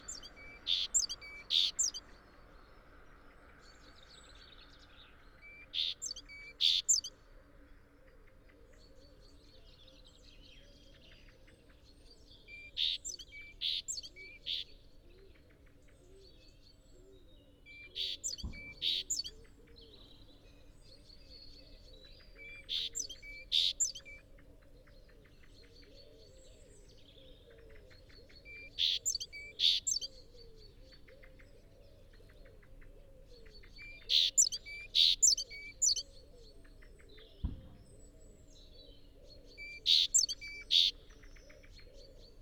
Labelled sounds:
Great Tit (Parus major)
- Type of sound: call
- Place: Ryedale District (near Helperthorpe), North Yorkshire, England, United Kingdom
- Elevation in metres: 80
- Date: 2018-02-17 07:28